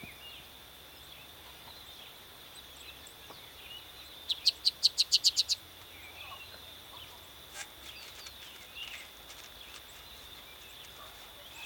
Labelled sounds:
Long-tailed Widowbird (Euplectes progne)
- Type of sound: masl approx song
- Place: Kinangop Plateau, Kenya
- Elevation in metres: 2400
- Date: 2023-04-16 09:00